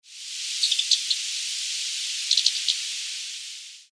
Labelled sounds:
Chilean Seaside Cinclodes (Cinclodes nigrofumosus)
- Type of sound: song
- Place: Punta de Tralca, San Antonio, V Region, Chile
- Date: 2003-10-15